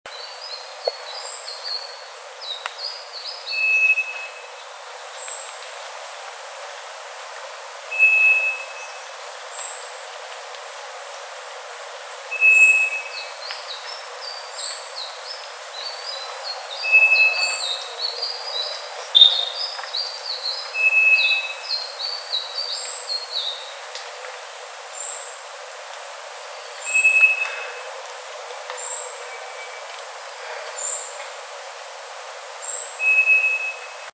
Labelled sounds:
Sumatran Wren-Babbler (Napothera albostriata)
- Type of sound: call
- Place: Sumatra, Gunung Kerinci, Indonesia
- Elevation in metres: 2000
- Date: 2018-07-06 10:00
- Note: Group of 3 birds feeding together